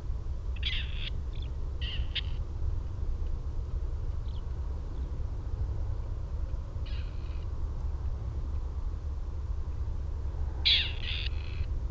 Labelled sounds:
Grey Partridge (Perdix perdix)
- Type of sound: call